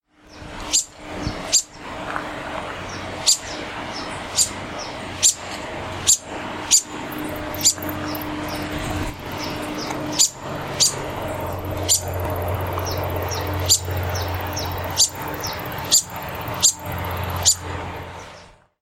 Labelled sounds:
Flutist Wren (Microcerculus ustulatus)
- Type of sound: call
- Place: La Escalera, Bolívar, Venezuela
- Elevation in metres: 1400
- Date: 2015-02-11 09:30